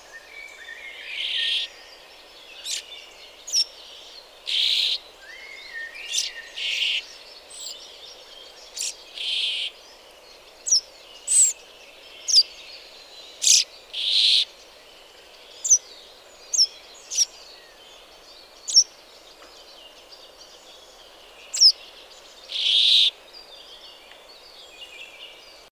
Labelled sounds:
Brambling (Fringilla montifringilla)
- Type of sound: song